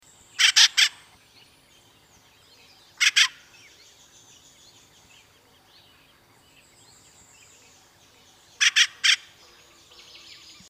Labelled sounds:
Acorn Woodpecker (Melanerpes formicivorus)
- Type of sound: call
- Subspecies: flavigula
- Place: El 18, Valle del Cauca, Colombia
- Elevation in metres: 1800
- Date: 2010-06-24 09:00